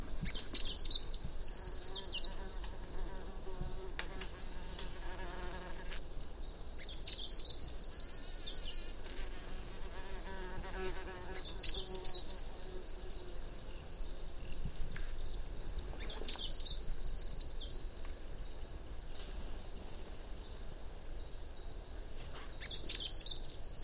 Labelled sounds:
Cinnamon-bellied Flowerpiercer (Diglossa baritula)
- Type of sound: song
- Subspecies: baritula
- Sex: male
- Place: Volcan Nieve, Jalisco, Mexico
- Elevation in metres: 3000
- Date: 2017-01-08 08:00